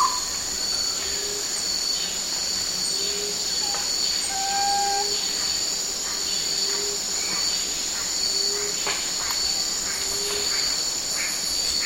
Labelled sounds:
Green Broadbill (Calyptomena viridis)